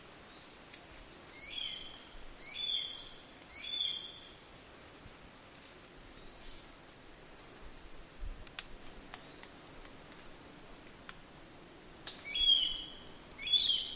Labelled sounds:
Variable Goshawk (Accipiter hiogaster)
- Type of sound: call
- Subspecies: mortyi
- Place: East Morotai, Morotai Island, North Maluku, Indonesia
- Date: 2014-06-30 10:00
- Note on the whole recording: Call (possibly begging call) from perched (already flying) juvenile. Adult also seen nearby. In patchy area with logged forest, second growth and clearings